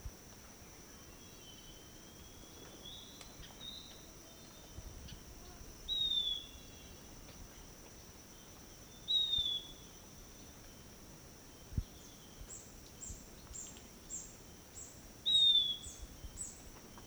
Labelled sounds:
Tawny-faced Gnatwren (Microbates cinereiventris)